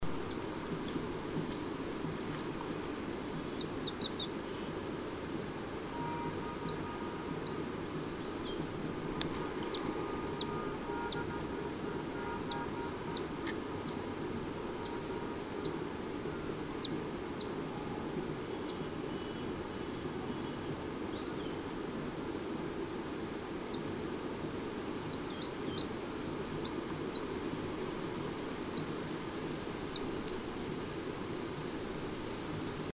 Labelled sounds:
Yellow-bellied Fantail (Chelidorhynx hypoxanthus)
- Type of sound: call, song
- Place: Mandal, Chamoli, Uttarakhand, India
- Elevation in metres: 1500
- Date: 2015-04-06 03:30